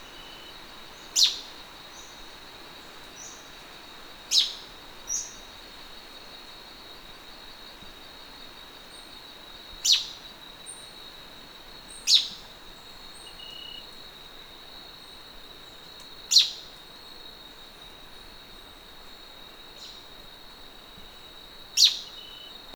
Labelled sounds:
Black-faced Antbird (Myrmoborus myotherinus)
- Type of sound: call